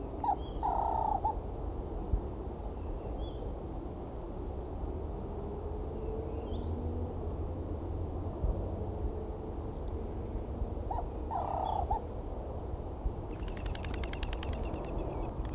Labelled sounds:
Ring-necked Dove (Streptopelia capicola)
- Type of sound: call